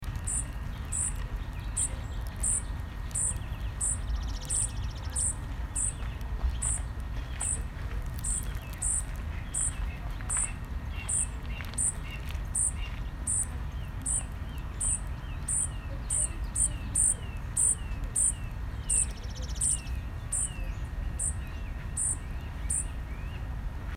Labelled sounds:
Dark-eyed Junco (Junco hyemalis)
- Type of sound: begging call
- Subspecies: oreganus
- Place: Bond Park (near Los Angeles), Los Angeles County, California, United States
- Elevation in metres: 120
- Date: 2022-04-07 18:00
- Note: begging call of youngster